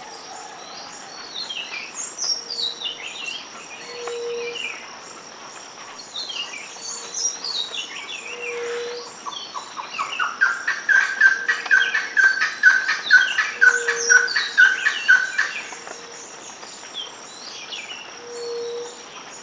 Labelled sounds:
Brown Wood Rail (Aramides wolfi)
- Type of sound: song